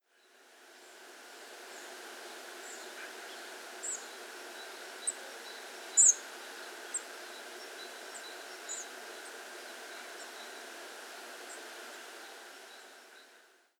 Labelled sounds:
Hawfinch (Coccothraustes coccothraustes)
- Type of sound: flight call
- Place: Leersum, Utrechtse Heuvelrug, Utrecht, Netherlands
- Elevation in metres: 12
- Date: 2019-10-16 11:59
- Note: Flight call during autumn migration. Olympus LS12 with two Primo EM172 mics